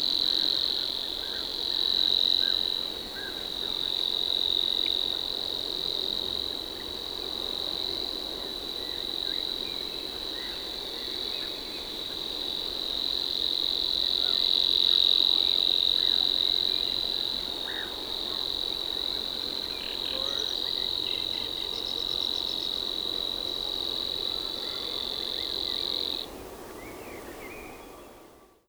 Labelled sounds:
Savi's Warbler (Locustella luscinioides)
- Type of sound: song